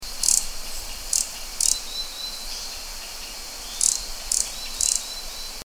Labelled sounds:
Glittering-throated Emerald (Chionomesa fimbriata)
- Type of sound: canto
- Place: Mata do Pau Ferro, Areia-PB, Paraíba, Brazil
- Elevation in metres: 525
- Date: 2014-09-26 09:20
- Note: remarks:em voo; perch-height:1-2m; distance to observer:0.5-2m; habitat:Mata Atlântica; recorder:Sony PCM-M10; microphone:Sennheiser ME-066; volume setting:??; weather:Ensolarado